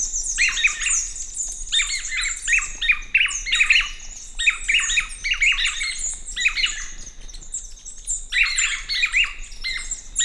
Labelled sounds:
Blue Manakin (Chiroxiphia caudata)
- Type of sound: song